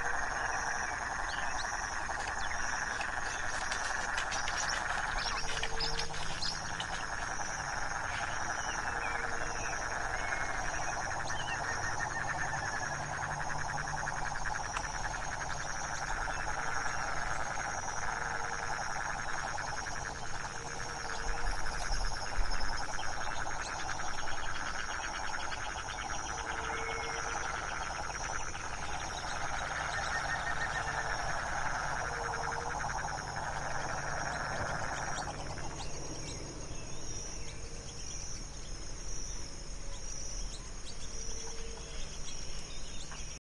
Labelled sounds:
Greater Ani (Crotophaga major)
- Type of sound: chorus